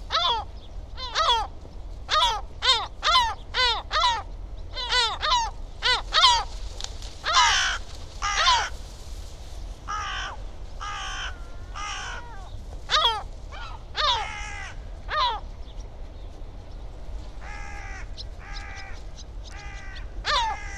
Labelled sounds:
Yellow-legged Gull (Larus michahellis)